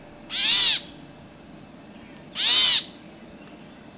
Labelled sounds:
Grey Catbird (Dumetella carolinensis)
- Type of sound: song
- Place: Sheep Pen Hill Road, Burlington County, NJ, United States
- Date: 1994-06-26